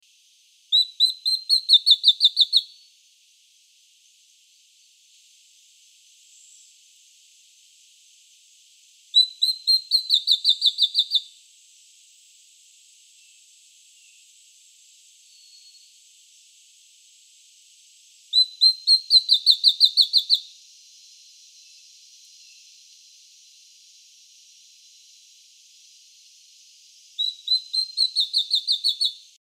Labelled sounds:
Dull-mantled Antbird (Sipia laemosticta)
- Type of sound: song
- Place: Omar Torrijos N.P., El Cope, Cocle province, Panama
- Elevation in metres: 1000
- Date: 2005-07-01